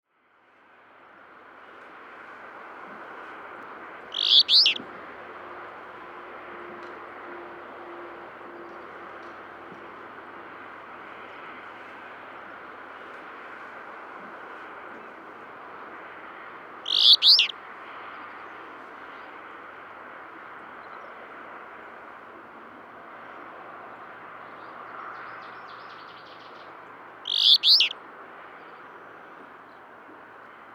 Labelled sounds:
Alder Flycatcher (Empidonax alnorum)
- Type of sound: song
- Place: Potter Marsh, Anchorage, Alaska, United States
- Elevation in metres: 0
- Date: 2017-06-16 09:33